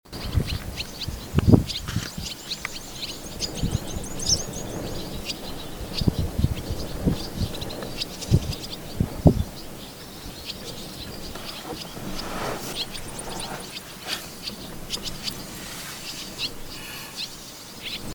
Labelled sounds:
Barn Swallow (Hirundo rustica)
- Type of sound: flight call
- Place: Mar de Ajó, La Costa, Buenos Aires, Argentina
- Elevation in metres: 10
- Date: 2018-12-05 11:00